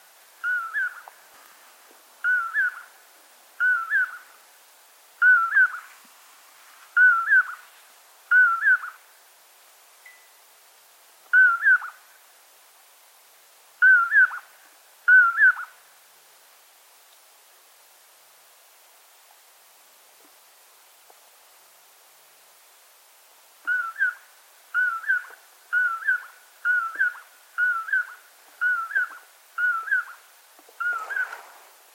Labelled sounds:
Common Poorwill (Phalaenoptilus nuttallii)
- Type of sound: song